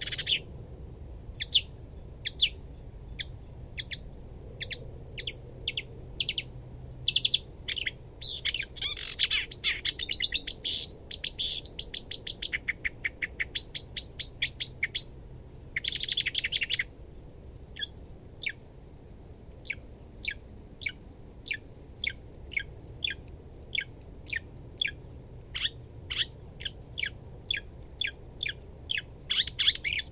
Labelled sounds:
Marsh Warbler (Acrocephalus palustris)
- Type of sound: song